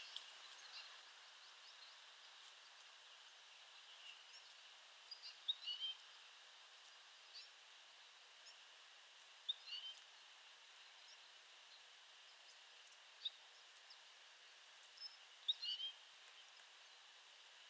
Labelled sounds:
Nuttall's Woodpecker (Dryobates nuttallii)
- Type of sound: call